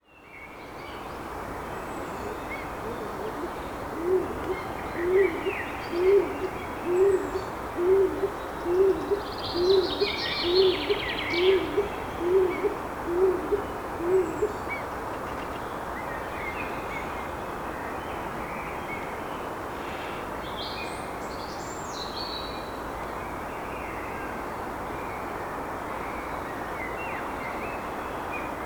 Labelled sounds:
Stock Dove (Columba oenas)
- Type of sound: song
- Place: Vartiokylänlahti, Helsinki, Uusimaa, Finland
- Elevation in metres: 0
- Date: 2021-05-07 12:20
- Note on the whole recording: Singing hidden in a small coniferous forest. Wingbeats in the end by a Wood Pigeon. Same bird as XC662137